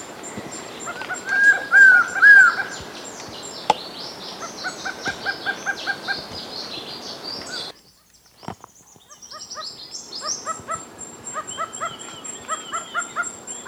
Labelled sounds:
Utcubamba Tapaculo (Scytalopus intermedius)
- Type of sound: song